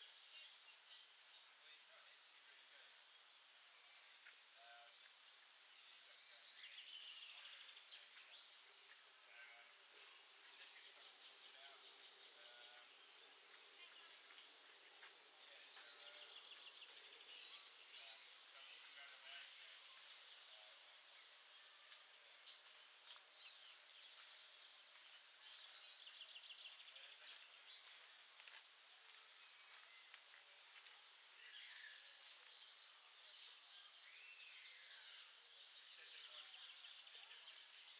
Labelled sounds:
Short-toed Treecreeper (Certhia brachydactyla)
- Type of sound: song